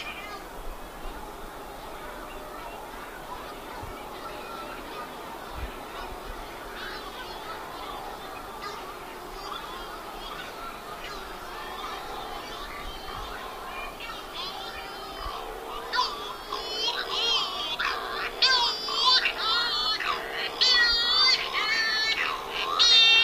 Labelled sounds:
Scopoli's Shearwater (Calonectris diomedea)
- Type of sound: song